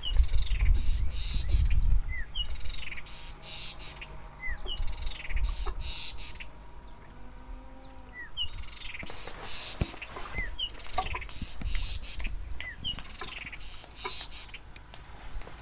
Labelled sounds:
Apolinar's Wren (Cistothorus apolinari)
- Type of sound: song